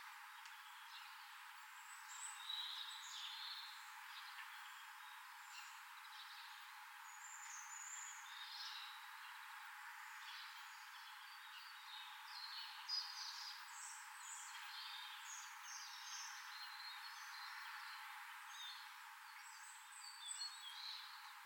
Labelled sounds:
Great Tit (Parus major)
- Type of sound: call